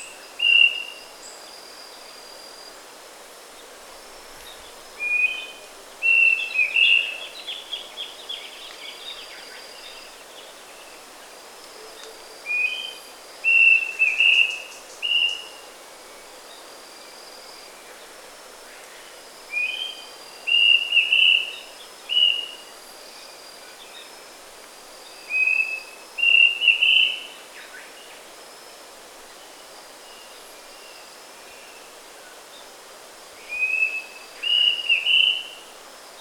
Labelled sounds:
Brush Cuckoo (Cacomantis variolosus)
- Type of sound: song